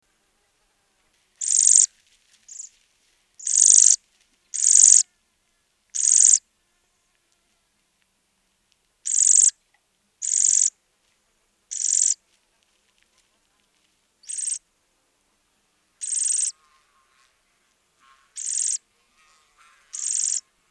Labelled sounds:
Bohemian Waxwing (Bombycilla garrulus)
- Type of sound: begging call
- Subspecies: pallidiceps
- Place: Nabesna Road, Valdez-Cordova Borough, Alaska, United States
- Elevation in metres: 1000
- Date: 2014-07-10 20:00
- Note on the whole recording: natural vocalizations; begging calls from four nestlings that were almost completely feathered but still at least a few days short of fledging. One of the parents was sitting on top of a tall black spruce nearby, calling occasionally, which prompted this bout of begging. This is the same nest/pair from XC181619, and the nest was located 3m up a 6m high Black Spruce in somewhat open but extensive Black Spruce muskeg